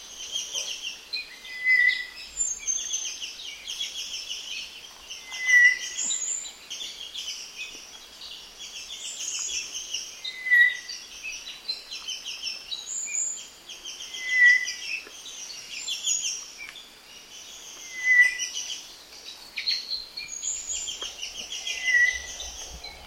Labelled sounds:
Wallacean Whistler (Pachycephala arctitorquis)
- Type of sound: call